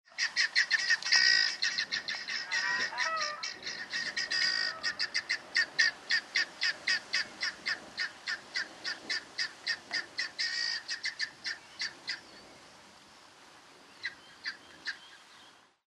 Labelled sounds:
Helmeted Guineafowl (Numida meleagris)
- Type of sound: song
- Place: Memel area, Free State, South Africa
- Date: 2014-10-25 15:00